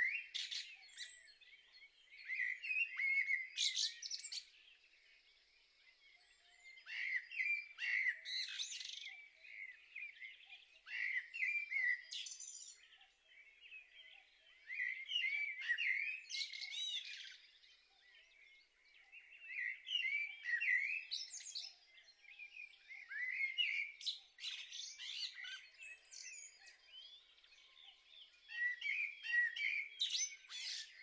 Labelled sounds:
Common Blackbird (Turdus merula)